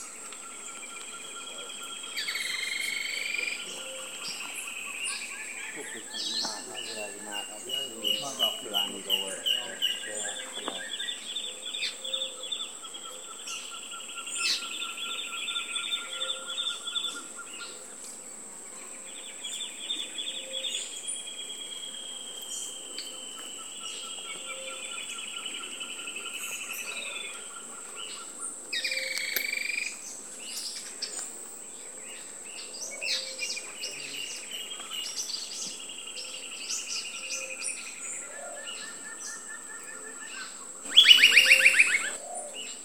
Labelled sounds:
Red-billed Scythebill (Campylorhamphus trochilirostris)
- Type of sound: song